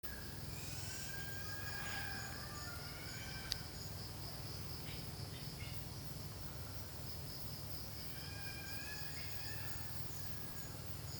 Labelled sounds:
Philippine Megapode (Megapodius cumingii)
- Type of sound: song
- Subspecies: dillwyni
- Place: Puerto Galera, Oriental Mindoro, MIMAROPA, Philippines
- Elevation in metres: 340
- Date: 2016-10-10 07:00